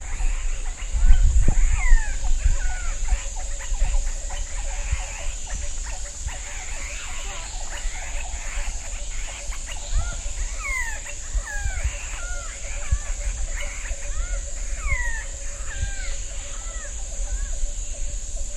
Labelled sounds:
Raffles's Malkoha (Rhinortha chlorophaea)
- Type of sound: song
- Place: Kaengkrachan National Park, Thailand
- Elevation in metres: 150
- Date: 2015-04-04 08:30